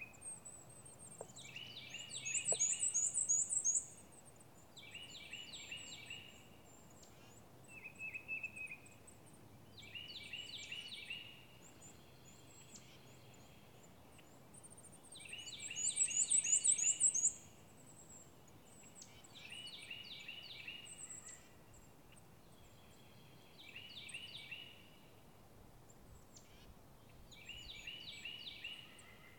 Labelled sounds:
Black-and-white Warbler (Mniotilta varia)
- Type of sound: song